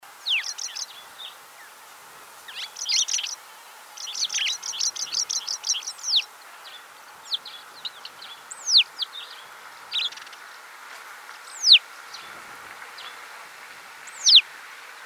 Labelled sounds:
Capped Wheatear (Oenanthe pileata)
- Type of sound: song
- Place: Grotto Bay NR, Western Cape, South Africa
- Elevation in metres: 100
- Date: 2017-09-17